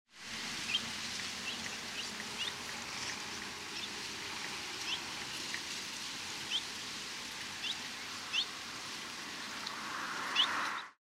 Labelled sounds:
Saxaul Sparrow (Passer ammodendri)
- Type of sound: call
- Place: Semi-desert north of Ruoqiang, Xingjiang, China
- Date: 2019-07-19 18:30